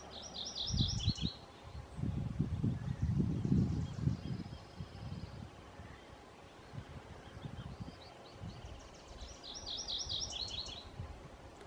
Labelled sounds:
MacGillivray's Warbler (Geothlypis tolmiei)
- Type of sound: song
- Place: San Francisco Peninsula (near Half Moon Bay), San Mateo County, California, United States
- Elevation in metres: 80
- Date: 2020-04-26 11:30